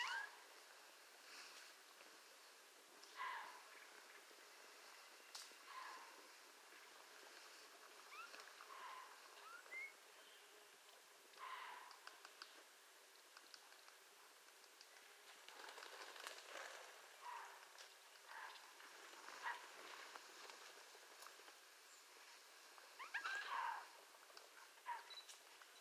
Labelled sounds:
Eared Quetzal (Euptilotis neoxenus)
- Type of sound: call